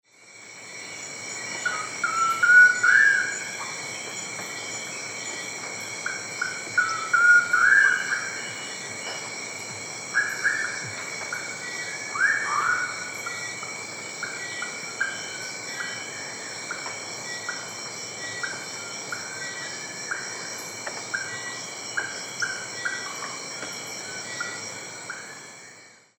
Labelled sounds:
Choco Poorwill (Nyctiphrynus rosenbergi)
- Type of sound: flight call, song
- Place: Esmeraldas: Playa de Oro, foothill zone ca. 7 km E of village, Río Santiago, Ecuador
- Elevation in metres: 120
- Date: 1997-07-25
- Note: Moore et al. 2013: Bird Sounds of Ecuador DVD 3 birds on ground and in flight